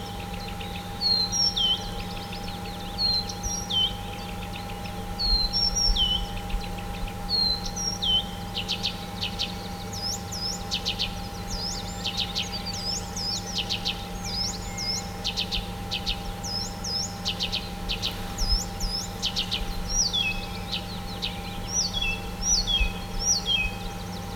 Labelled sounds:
Blyth's Reed Warbler (Acrocephalus dumetorum)
- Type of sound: song